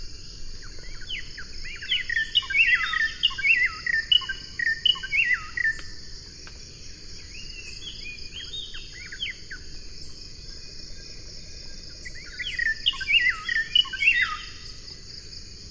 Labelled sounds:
Greater Racket-tailed Drongo (Dicrurus paradiseus)
- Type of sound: song
- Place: Linggi, Simeulue, Indonesia
- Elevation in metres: 50
- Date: 2019-07-09 16:00